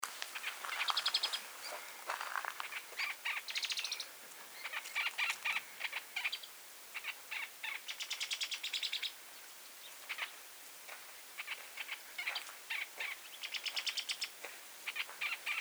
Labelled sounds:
White-throated Towhee (Melozone albicollis)
- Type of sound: song
- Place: Above Teotitlan del Valle, Oaxaca, Mexico
- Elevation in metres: 1800
- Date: 2016-01-17 10:30
- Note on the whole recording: Natural vocalizations (song?) from a bird that was about .25m up in deciduous arid oak scrub on slope. This vocalization sounded remarkably like Basileuterus ruficapillus to me at first (before I started recording), and I wonder if this is real song of the species or a strange "imitation" of the warbler? I have heard Pipilo towhees singing Vireo griseus, so I wonder if Melozone towhees might occasionally learn the wrong song too?